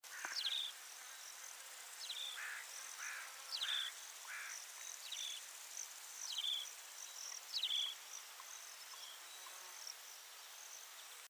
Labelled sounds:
Tawny Pipit (Anthus campestris)
- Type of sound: alarm call, song
- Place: Otok Pag, Vlašići and environment, Croatia
- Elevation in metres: 10
- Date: 2022-05-27 09:04